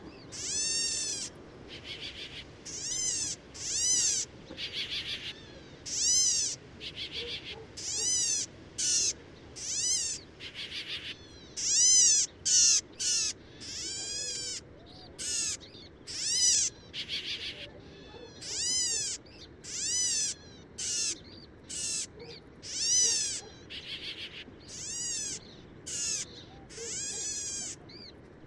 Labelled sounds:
California Gnatcatcher (Polioptila californica)
- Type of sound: call
- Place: Upper Newport Bay, Orange County, California, United States
- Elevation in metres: 5
- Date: 2008-01-07 09:30
- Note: Many calls; score for scolding chatter